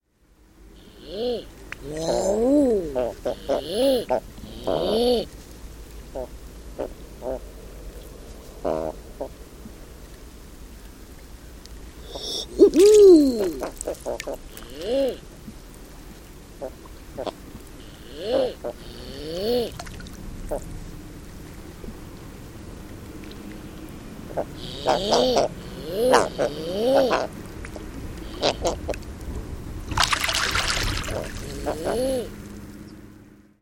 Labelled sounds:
Common Eider (Somateria mollissima)
- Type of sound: song
- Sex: female, male
- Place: Inderøy, Nord-Trøndelag, Norway
- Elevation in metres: 0
- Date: 2017-03-23 10:30